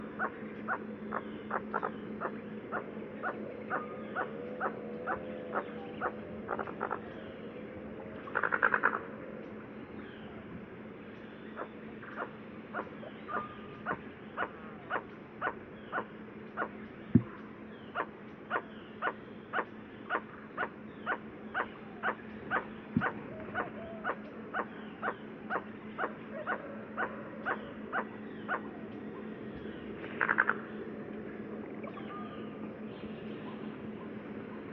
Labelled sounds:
Black-throated Toucanet (Aulacorhynchus atrogularis)
- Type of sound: call
- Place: Villa Rica area, Pasco (Hacienda Carmen), Peru
- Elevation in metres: 1600
- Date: 2015-06-07 16:30